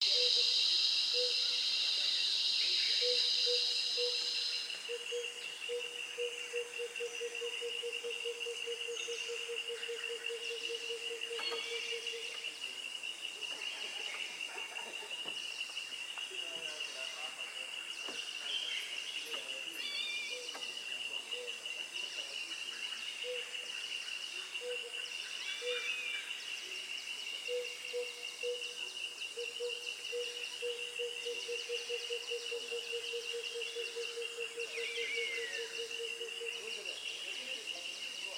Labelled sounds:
Tambourine Dove (Turtur tympanistria)
- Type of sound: song
- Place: Kakum National Park, Ghana
- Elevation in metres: 200
- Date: 2022-12-30 07:00